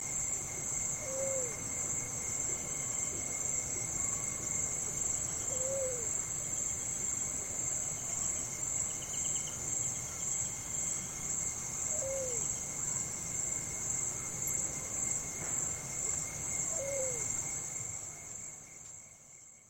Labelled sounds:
Northern White-faced Owl (Ptilopsis leucotis)
- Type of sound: song
- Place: Sinématiali, Korhogo, Savanes District, Ivory Coast
- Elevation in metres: 320
- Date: 2017-07-06 19:30
- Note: Probably same bird as in XC378988. Thanks to James Bradley for discussion